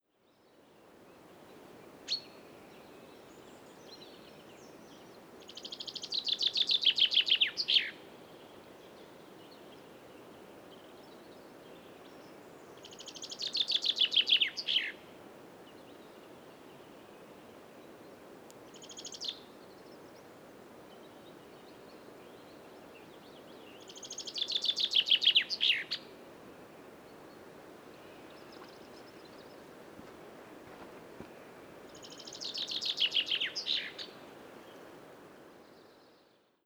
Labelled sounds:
Common Chaffinch (Fringilla coelebs)
- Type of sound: call, song
- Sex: male
- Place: Suru, Kuusalu Parish, Harju maakond, Estonia
- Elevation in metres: 80
- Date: 2021-04-17 11:00